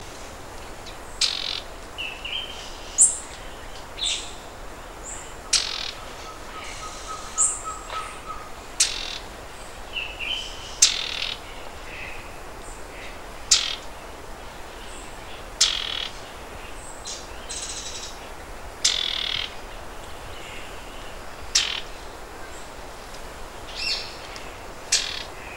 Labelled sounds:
Rufous-capped Spinetail (Synallaxis ruficapilla)
- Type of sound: call
- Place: Itatiaia National Park, Rio de Janeiro, Brazil
- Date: 2004-07-30 08:00
- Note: ID certainty 100%. (Archiv. tape 327 side B track 22 seq. A)